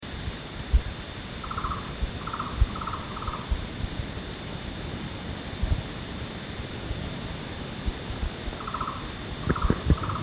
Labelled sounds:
Flame-fronted Barbet (Psilopogon armillaris)
- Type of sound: call
- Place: Gede Pangrango National Park, West Java Province, Java, Indonesia
- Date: 1994-09-13